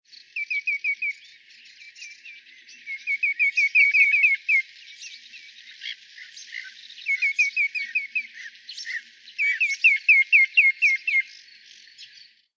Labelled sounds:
Common Greenshank (Tringa nebularia)